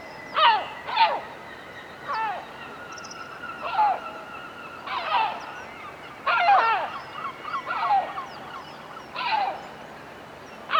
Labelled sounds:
European Herring Gull (Larus argentatus)
- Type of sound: nocturnal flight call